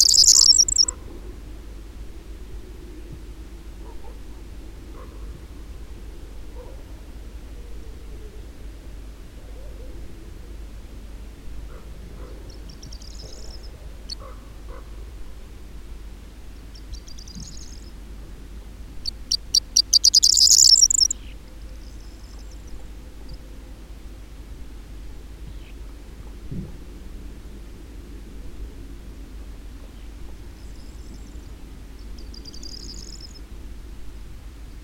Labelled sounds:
Corn Bunting (Emberiza calandra)